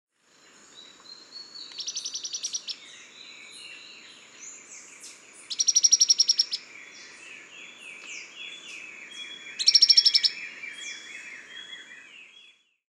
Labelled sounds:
Blue-crowned Manakin (Lepidothrix coronata)
- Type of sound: call
- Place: Ibe Igar trail, Nusagandi, Panama
- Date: 2015-02-22 7:00